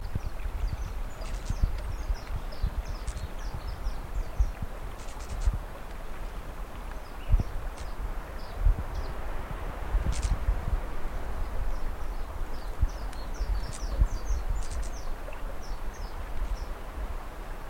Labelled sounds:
Neblina Metaltail (Metallura odomae)
- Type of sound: call
- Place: P.N. Colambo-Yacuri (Zamora Chinchipe side), Ecuador
- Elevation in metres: 3500
- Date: 2012-05-18 8:00
- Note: 2 individuals in territorial fight